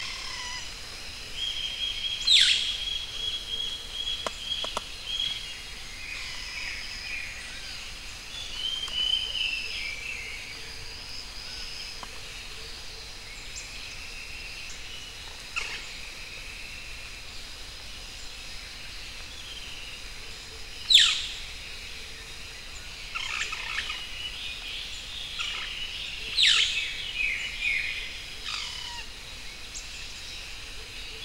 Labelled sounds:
Boat-billed Flycatcher (Megarynchus pitangua)
- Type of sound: call
- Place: Bonampak, Chiapas, Mexico
- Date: 2003-04-09 06:30
- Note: ID certainty 100%. (Archiv. tape 162 side B track 34 seq. B)